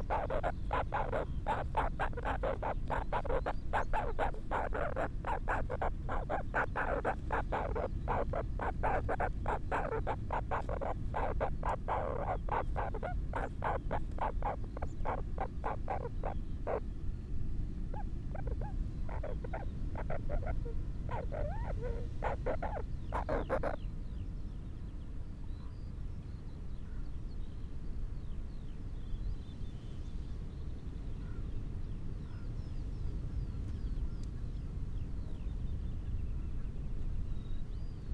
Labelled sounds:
Manx Shearwater (Puffinus puffinus)
- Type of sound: call